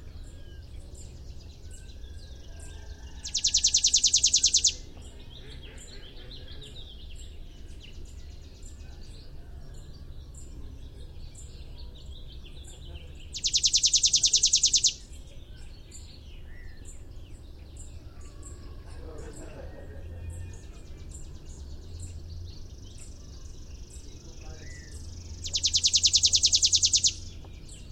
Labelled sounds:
Chipping Sparrow (Spizella passerina)
- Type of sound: song